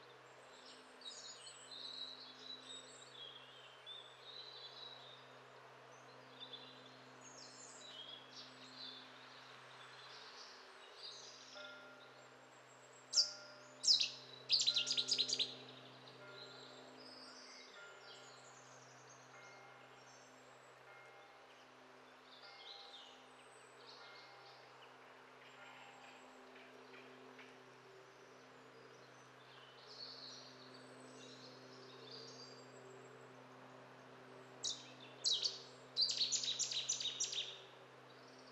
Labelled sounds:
Cetti's Warbler (Cettia cetti)
- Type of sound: song